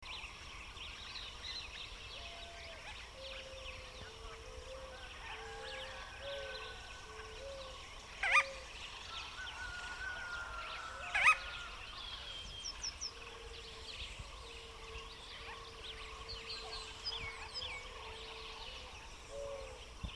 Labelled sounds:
Cuban Green Woodpecker (Xiphidiopicus percussus)
- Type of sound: song
- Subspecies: percussus
- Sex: male
- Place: Bermejas, E of Playa Giron, Cienfuegos, Cuba
- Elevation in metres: 3
- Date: 2013-03-19 08:20
- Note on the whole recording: Recording not modified in any way. In 10 days in Cuba this species was observed most days, but this type of call was the only one heard. Bird was around 4m up a roadside tree by dry woodland near a settlement